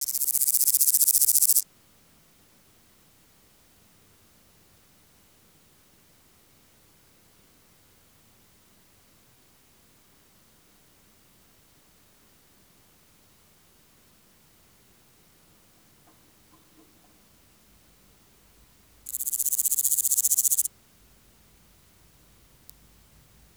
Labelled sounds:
Lesser Mottled Grasshopper (Stenobothrus stigmaticus)
- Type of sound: calling song
- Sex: male
- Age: adult
- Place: N.P.Veluwezoom, Beekhuizerhei, Netherlands
- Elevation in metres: 85
- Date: 1992-09-09
- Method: studio recording